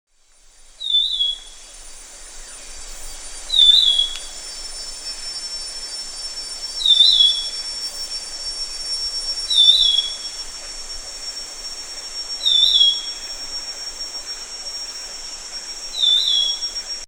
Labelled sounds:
Bornean Black-capped Babbler (Pellorneum capistratoides)
- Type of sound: song
- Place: Danum Valley, Sabah, Borneo, Malaysia
- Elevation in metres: 240